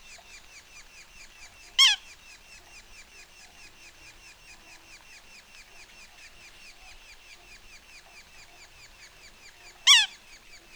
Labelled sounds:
Red-naped Sapsucker (Sphyrapicus nuchalis)
- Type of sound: call